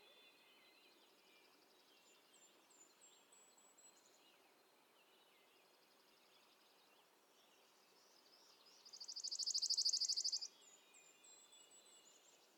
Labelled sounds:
Palm Warbler (Setophaga palmarum)
- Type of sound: song